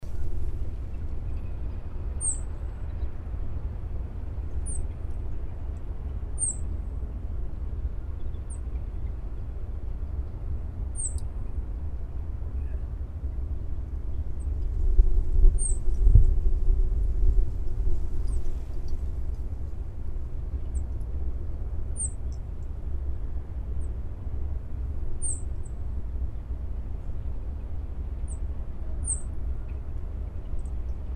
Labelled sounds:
Rock Bunting (Emberiza cia)
- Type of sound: call
- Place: Rivoli Veronese, Verona, Veneto, Italy
- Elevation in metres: 260
- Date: 2014-04-24 09:30
- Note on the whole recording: Track only amplified, there were two Rock Buntings (males) with some caterpillars in their beak. They were on the top of a tree (Flowering Ash); around the forest also consists of oak (Quercus pubescens), hornbeam (Ostrya carpinifolia), with many rocky outcrops. On the ground at least two species of orchids